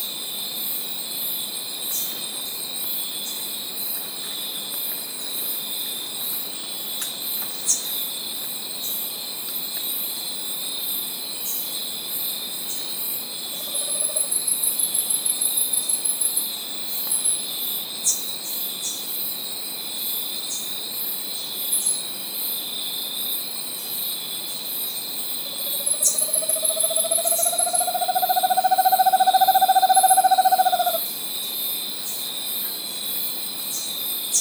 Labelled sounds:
Foothill Screech Owl (Megascops roraimae)
- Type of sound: song